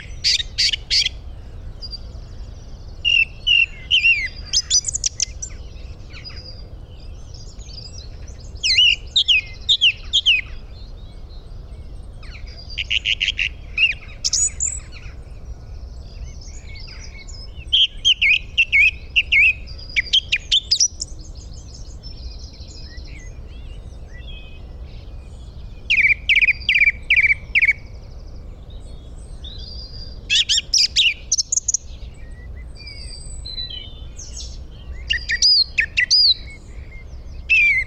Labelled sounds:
Song Thrush (Turdus philomelos)
- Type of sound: song